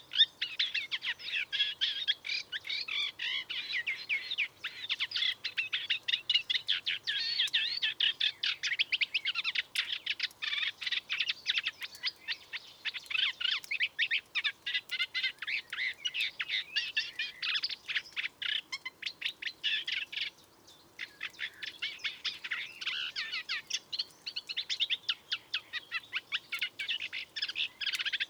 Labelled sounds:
Eurasian Reed Warbler (Acrocephalus scirpaceus)
- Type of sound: song